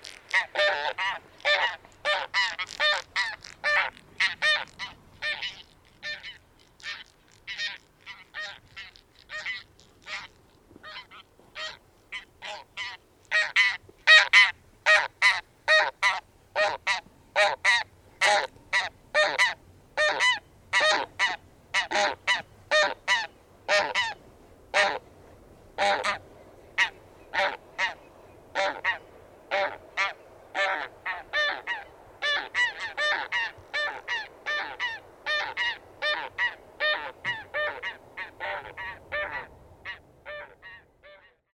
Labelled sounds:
Tundra Bean Goose (Anser serrirostris)
- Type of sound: flight call